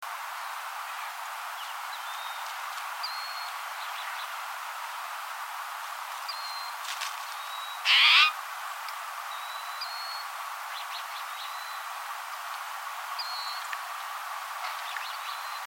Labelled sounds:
Spotted Towhee (Pipilo maculatus)
- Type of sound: call
- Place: William Finley NWR Headquarters, Benton County, Oregon, United States
- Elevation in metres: 100
- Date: 2018-12-30 16:23